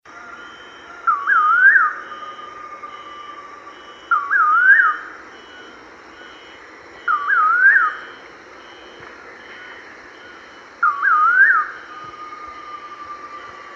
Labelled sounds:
Silky-tailed Nightjar (Antrostomus sericocaudatus)
- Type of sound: song
- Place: Parque Estadual Chandless, Santa Rosa do Purus, Acre, Brazil
- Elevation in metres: 260
- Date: 2008-08-03 6:25
- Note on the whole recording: DCB 622-3B